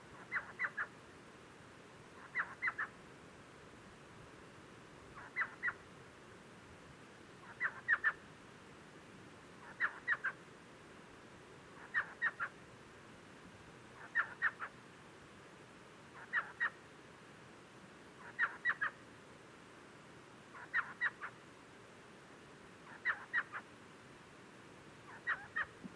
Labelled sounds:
Elf Owl (Micrathene whitneyi)
- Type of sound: call
- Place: Madera Canyon, Santa Cruz Co., Arizona, United States
- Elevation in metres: 1500
- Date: 2015-03-22 21:00